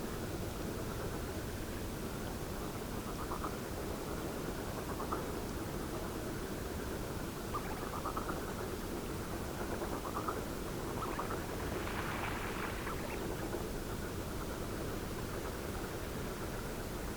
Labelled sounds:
Eurasian Wigeon (Mareca penelope)
- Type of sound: call